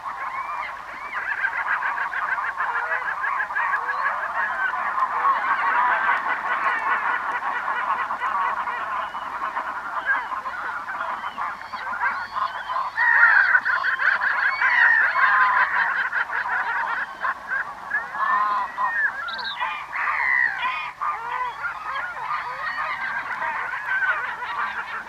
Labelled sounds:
Caspian Gull (Larus cachinnans)
- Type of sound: call, nocturnal flight call, song
- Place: Arrondissement de Sarrebourg-Château-Salins (near Tarquimpol), Moselle, Grand Est, France
- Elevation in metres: 220
- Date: 2023-02-12 07:00